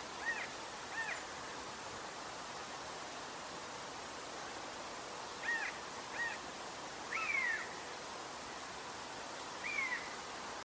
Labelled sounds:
Common Buzzard (Buteo buteo)
- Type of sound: call